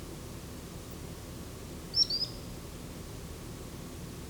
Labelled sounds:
Common Sandpiper (Actitis hypoleucos)
- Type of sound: call, flight call, nocturnal flight call
- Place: Great Britain (near Scopwick), Lincolnshire, England, United Kingdom
- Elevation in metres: 20
- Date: 2022-08-16 03:21
- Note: Recorder runs all night in garden in rural Lincolnshire - no modification to recording